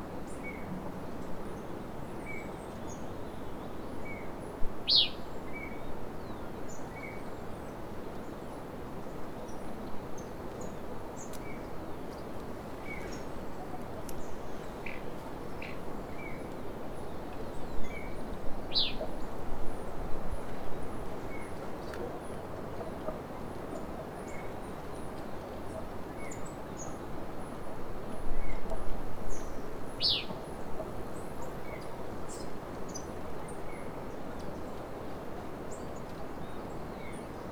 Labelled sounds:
Mountain Elaenia (Elaenia frantzii)
- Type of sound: song